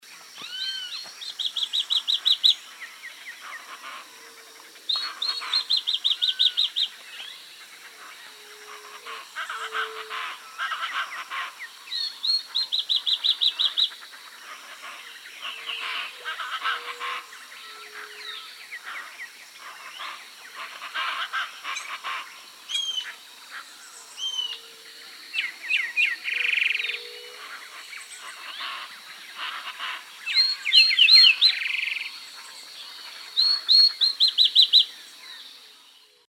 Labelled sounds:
Masked Gnatcatcher (Polioptila dumicola)
- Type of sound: song
- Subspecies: berlepschi
- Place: Transpantaneira south of Pixaim, MT, Brazil
- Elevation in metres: 110
- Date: 2000-09-20 06:00